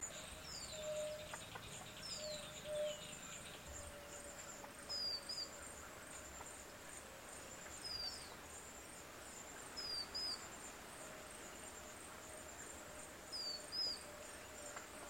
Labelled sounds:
Lavender Waxbill (Glaucestrilda caerulescens)
- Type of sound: call
- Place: Dômes de Fabedougou, Comoé, Burkina Faso
- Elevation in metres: 340
- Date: 2017-07-02 09:00